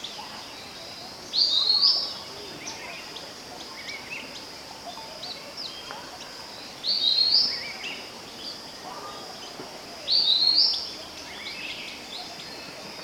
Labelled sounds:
Grey-headed Canary-flycatcher (Culicicapa ceylonensis)
- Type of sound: full song